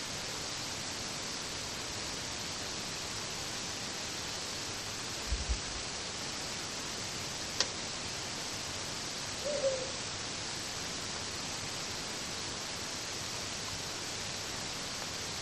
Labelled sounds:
Himalayan Owl (Strix nivicolum)
- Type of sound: call